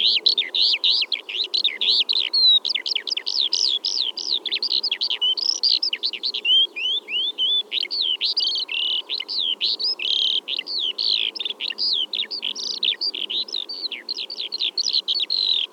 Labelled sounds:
Eurasian Skylark (Alauda arvensis)
- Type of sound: song